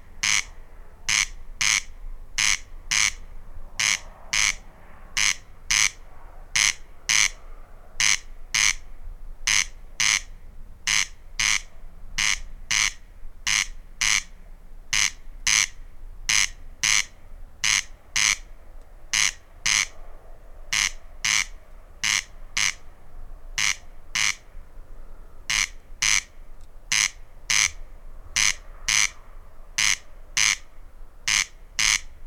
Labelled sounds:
Corn Crake (Crex crex)
- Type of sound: Song